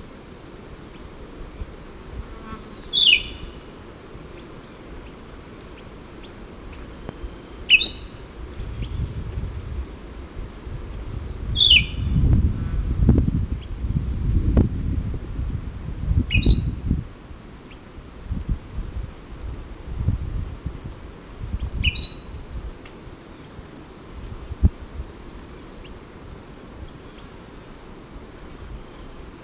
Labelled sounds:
Andean Solitaire (Myadestes ralloides)
- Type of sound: song